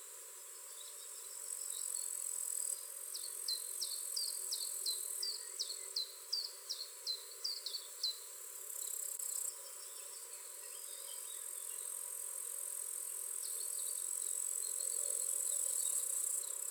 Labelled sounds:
Common Chiffchaff (Phylloscopus collybita)